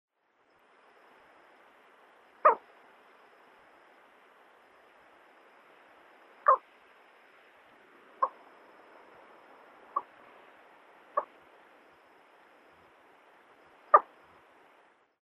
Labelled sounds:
Nacunda Nighthawk (Chordeiles nacunda)
- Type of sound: Alarm call
- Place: Serrania de Acambuco (alrededores cluster San Pedrito), Tartagal, Salta, Argentina
- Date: 2005-10-08